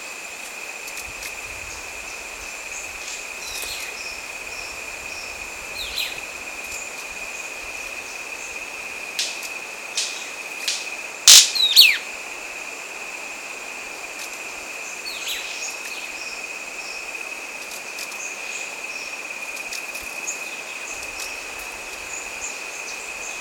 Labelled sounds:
White-collared Manakin (Manacus candei)
- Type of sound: song